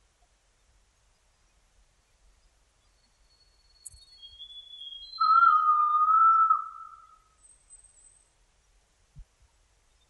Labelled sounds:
Sumatran Ground Cuckoo (Carpococcyx viridis)
- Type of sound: song